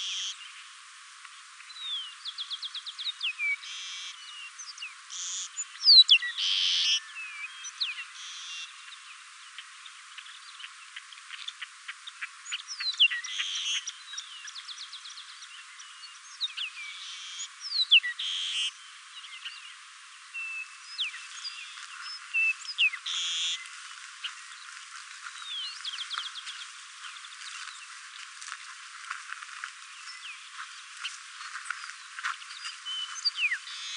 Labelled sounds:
Peruvian Meadowlark (Leistes bellicosus)
- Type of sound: song